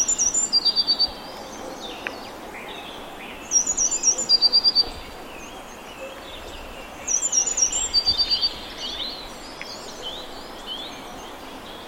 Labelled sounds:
Eurasian Blue Tit (Cyanistes caeruleus)
- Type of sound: song